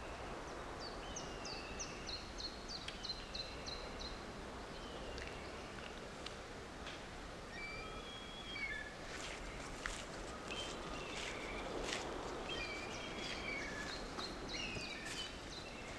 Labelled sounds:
Black Kite (Milvus migrans)
- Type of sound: flight call